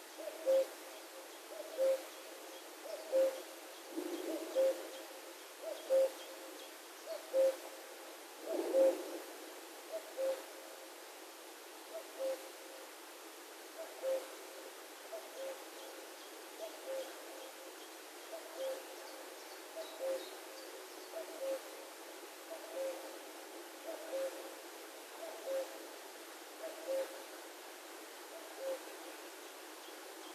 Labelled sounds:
Common Cuckoo (Cuculus canorus)
- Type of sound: song